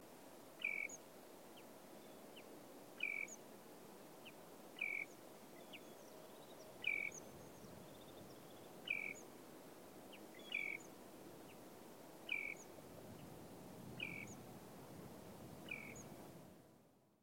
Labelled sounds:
Iberian Grey Shrike (Lanius meridionalis)
- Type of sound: song
- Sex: male
- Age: adult
- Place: La Montagnette (near Boulbon), Bouches-du-Rhone, Provence-Alpes-Côte d'Azur, France
- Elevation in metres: 140
- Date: 2023-04-07 09:30
- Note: Same bird as in XC795282